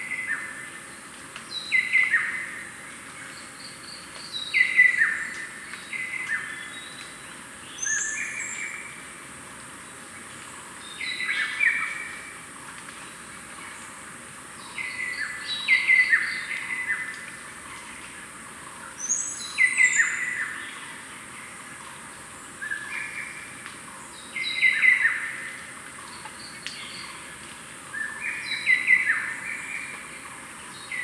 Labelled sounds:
Lesser Racket-tailed Drongo (Dicrurus remifer)
- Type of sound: call